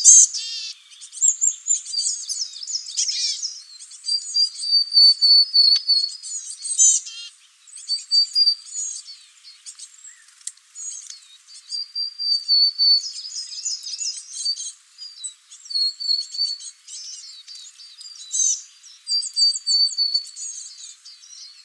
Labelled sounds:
Willow Tit (Poecile montanus)